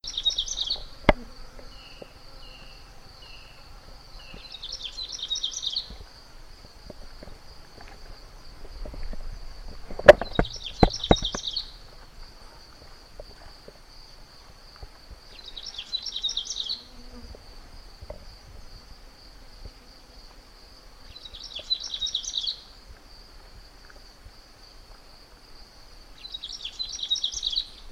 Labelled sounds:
Brown-rumped Bunting (Emberiza affinis)
- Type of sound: song
- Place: Mole National Park, Ghana
- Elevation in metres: 460
- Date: 2013-09-23 16:00